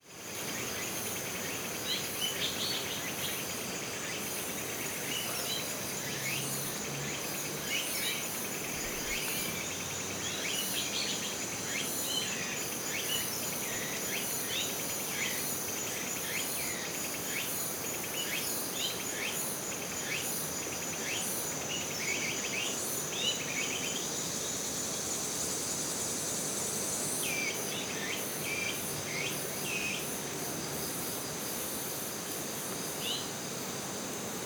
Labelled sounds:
Taiwan Blue Magpie (Urocissa caerulea)
- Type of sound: call
- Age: adult
- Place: Taiwan, New Taipei City
- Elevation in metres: 480
- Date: 2020-09-06 13:52